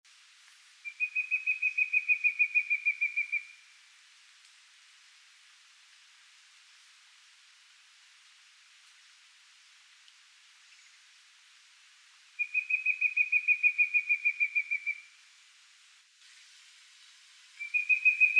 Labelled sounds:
Western Fire-eye (Pyriglena maura)
- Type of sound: song
- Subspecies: hellmayri
- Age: adult
- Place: Sadiri Lodge, Bolivia
- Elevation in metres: 900
- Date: 2023-11-04 17:25
- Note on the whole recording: not seen; had been singing steadily, but let up at this point; subspecies per IOC list, but I wonder if boundary with marcapatensis is well known